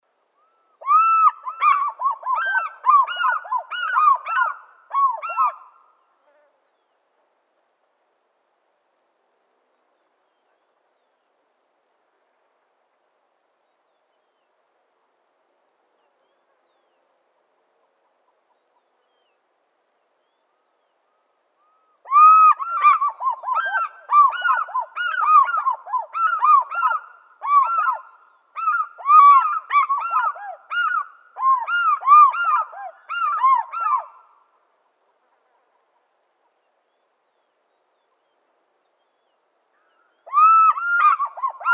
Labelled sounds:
African Fish Eagle (Haliaeetus vocifer)
- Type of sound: duet
- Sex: female, male
- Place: Goinha, Gorongosa, Sofala Province, Mozambique
- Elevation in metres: 20
- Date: 1964-12-14 09:00